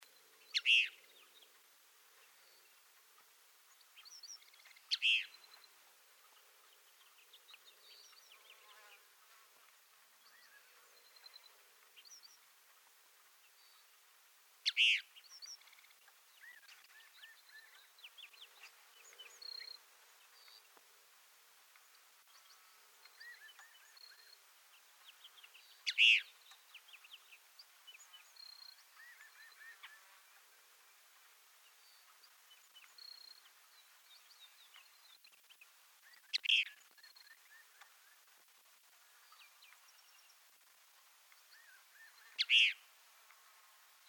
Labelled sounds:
Cassin's Kingbird (Tyrannus vociferans)
- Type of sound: call
- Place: Mound Springs Valley, San Bernardino Mountains, United States
- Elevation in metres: 1600
- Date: 1998-05-17
- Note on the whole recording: recording annotated as having been made "mid-a.m."